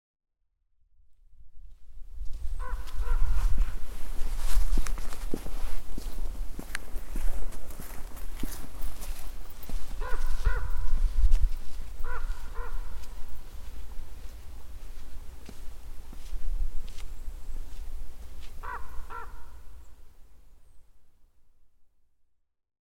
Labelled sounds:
Northern Raven (Corvus corax)
- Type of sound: flight call
- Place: Dobřeň, Mělník District, Central Bohemian Region, Czech Republic
- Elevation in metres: 320
- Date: 2016-10-29 17:30